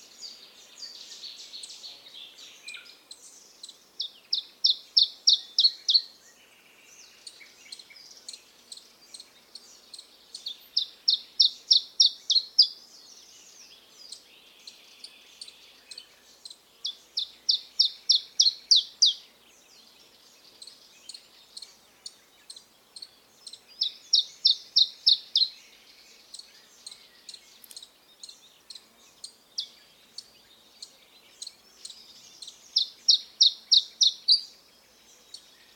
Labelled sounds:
Iberian Chiffchaff (Phylloscopus ibericus)
- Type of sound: song